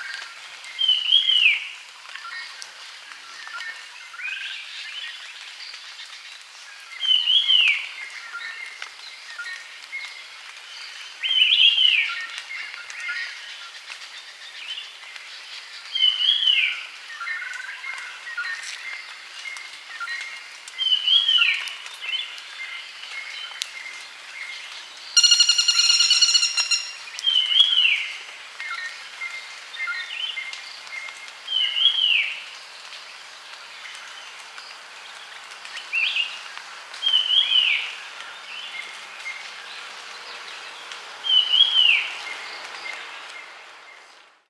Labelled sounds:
Puff-throated Babbler (Pellorneum ruficeps)
- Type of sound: song